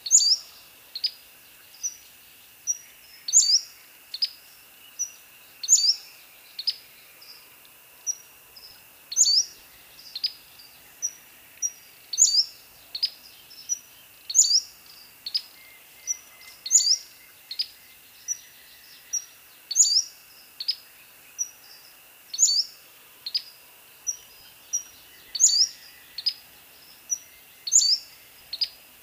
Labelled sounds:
Pacific-slope Flycatcher (Empidonax difficilis)
- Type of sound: dawn song